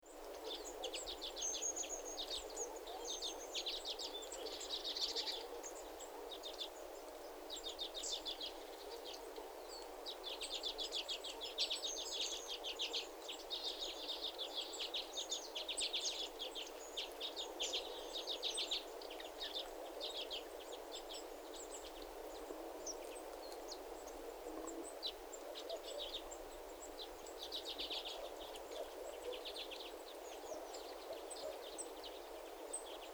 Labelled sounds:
Common Redpoll (Acanthis flammea)
- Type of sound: call, flight call
- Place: Gmina Lipowiec Kościelny, mławski, mazowieckie, Poland
- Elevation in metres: 140
- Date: 2017-01-28 11:30